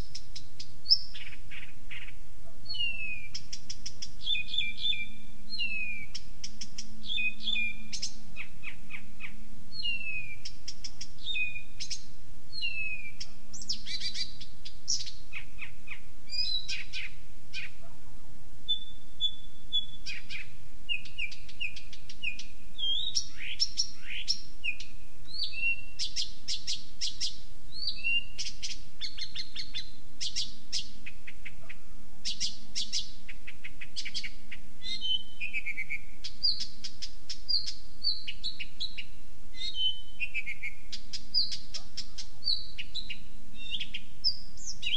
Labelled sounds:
Blyth's Reed Warbler (Acrocephalus dumetorum)
- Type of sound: song